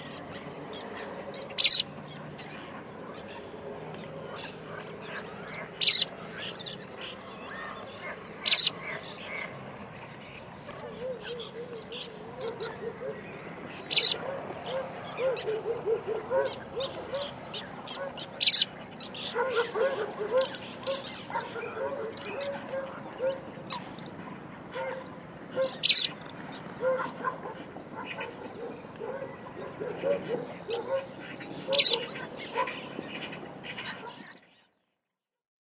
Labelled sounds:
White Wagtail (Motacilla alba)
- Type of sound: song